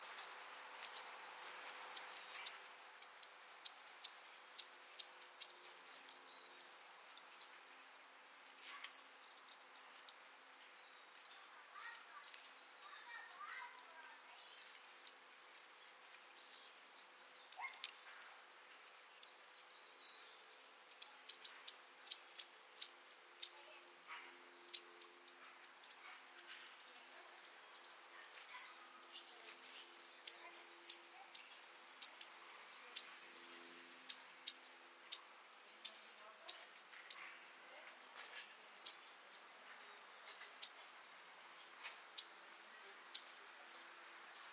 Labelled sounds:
American Bushtit (Psaltriparus minimus)
- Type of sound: call
- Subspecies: minimus
- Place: Redlands, California, United States
- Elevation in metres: 380
- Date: 2013-03-02 08:45
- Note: Two birds moving together through low vegetation in a suburban environment